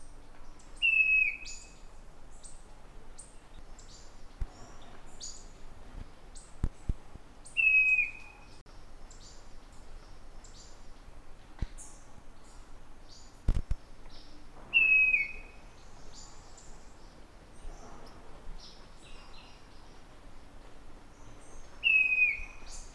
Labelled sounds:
Scaled Fruiteater (Ampelioides tschudii)
- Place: Milpe Bird Sanctuary MCF., Ecuador
- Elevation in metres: 1200
- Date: 2022-08-03 09:30
- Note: One of a number of mystery recordings from Milpe reserve made in early August this year